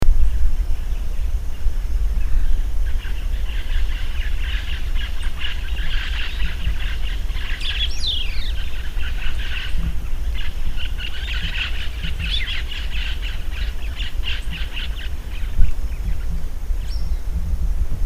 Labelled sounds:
Scaly-headed Parrot (Pionus maximiliani)
- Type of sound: flight call
- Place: São Miguel Arcanjo, São Paulo, Brazil
- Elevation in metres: 800
- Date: 2011-06-21 16:00